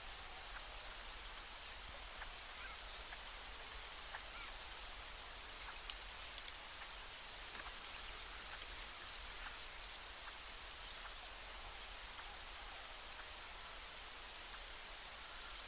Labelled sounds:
Montagu's Harrier (Circus pygargus)
- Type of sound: call